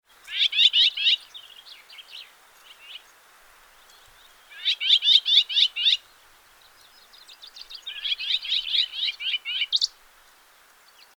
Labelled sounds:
Common Whitethroat (Curruca communis)
- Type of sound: call
- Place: El Barco de Ávila - Piedrahíta (Alto Tormes y Valle del Corneja) (near Hoyos del Espino), Ávila, Castilla y León, Spain
- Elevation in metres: 1500
- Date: 2017-04-30 08:00